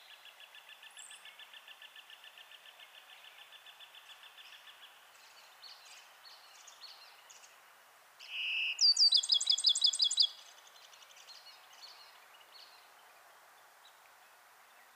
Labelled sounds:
Bachman's Sparrow (Peucaea aestivalis)
- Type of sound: song